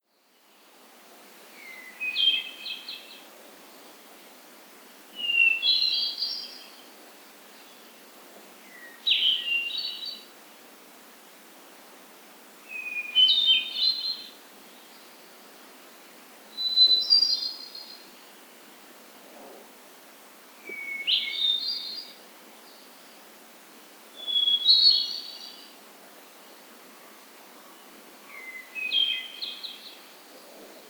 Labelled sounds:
Hermit Thrush (Catharus guttatus)
- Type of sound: song
- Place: Philo, Mendocino County, California, United States
- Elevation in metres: 50
- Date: 1993-07-10
- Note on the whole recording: These recordings from 1993 and 1995 were my first recordings. I was using a 12 inch wooden salad bowl as a parabola with a clip on microphone using a AIWA stereo recorder/player. I recently found the cassettes in the garage. Recorded in the morning. Unknown woodpecker sp. drumming in background